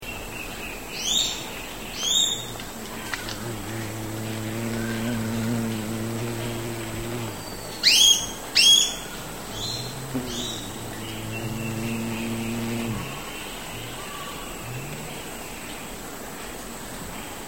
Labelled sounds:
Zimmer's Flatbill (Tolmomyias assimilis)
- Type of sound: call
- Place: Antofagasta, Riberalta, Beni, Bolivia
- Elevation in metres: 135
- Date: 1995-06-16 10:00
- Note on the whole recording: Certainty: 95%. After playback. Along the river beyond the village